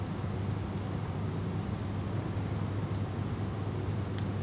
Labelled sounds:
European Robin (Erithacus rubecula)
- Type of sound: nocturnal flight call
- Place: Kalmthout, Antwerpen, Vlaanderen, Belgium
- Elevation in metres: 20
- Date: 2020-09-20 02:00